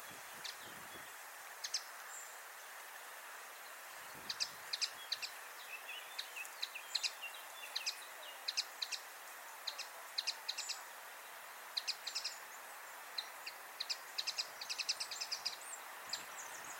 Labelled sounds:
Common Linnet (Linaria cannabina)
- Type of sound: flight call
- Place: Mata do Camarido, Caminha, Viana do Castelo, Portugal
- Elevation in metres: 10
- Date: 2022-07-03 11:13